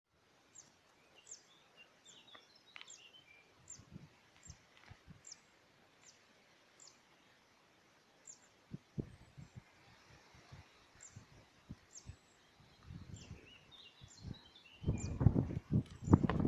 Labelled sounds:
Zitting Cisticola (Cisticola juncidis)
- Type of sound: call
- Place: Saint-Quay-Portrieux, Côtes-d'Armor, Bretagne, France
- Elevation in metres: 40
- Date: 2017-07-07 18:25